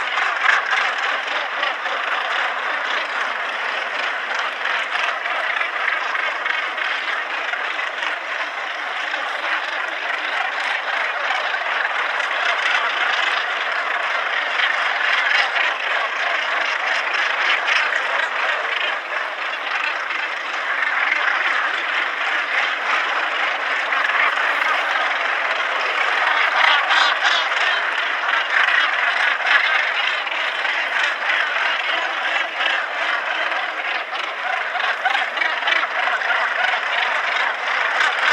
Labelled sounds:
Northern Gannet (Morus bassanus)
- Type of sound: call